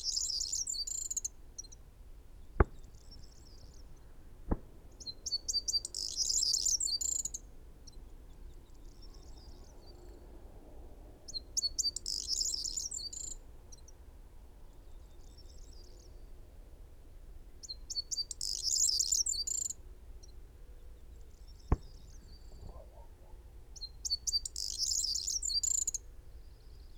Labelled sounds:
Corn Bunting (Emberiza calandra)
- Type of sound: song